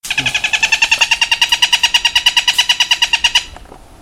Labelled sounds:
Chilean Hawk (Accipiter chilensis)
- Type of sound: alarm call
- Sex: female
- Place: Peñalolén (near Penalolen), Santiago, Región Metropolitana, Chile
- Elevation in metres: 1800
- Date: 2014-01-10 09:00